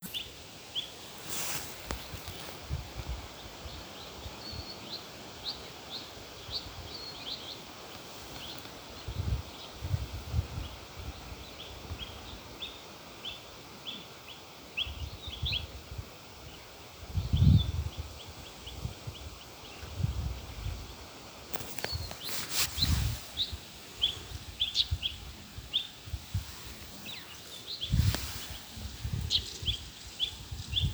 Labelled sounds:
Black-faced Woodswallow (Artamus cinereus)
- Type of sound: call
- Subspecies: melanops
- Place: Arnhem Highway, Katherine Municipality, Northern Territory, Australia
- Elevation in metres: 180
- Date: 2023-09-09 16:49